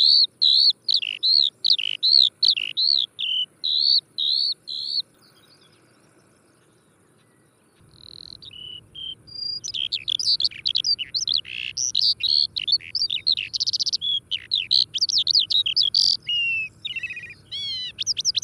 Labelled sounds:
Eurasian Skylark (Alauda arvensis)
- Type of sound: song